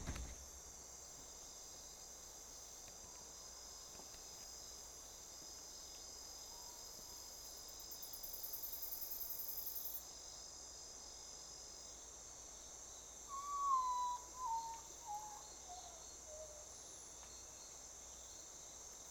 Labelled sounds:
Common Potoo (Nyctibius griseus)
- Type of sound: song